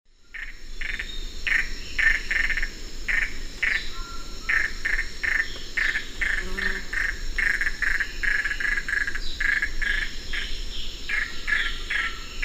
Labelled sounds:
Gilded Barbet (Capito auratus)
- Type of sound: call
- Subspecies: punctatus
- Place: Napo: Río Hollín 17 road km NE Archidona, Ecuador
- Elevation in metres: 750